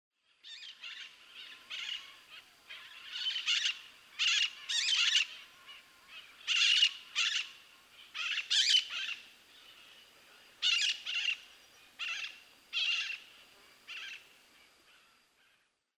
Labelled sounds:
White-eyed Parakeet (Psittacara leucophthalmus)
- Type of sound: call
- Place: Rio Iguazu, Yacutinga Lodge, Andresito, Misiones, Argentina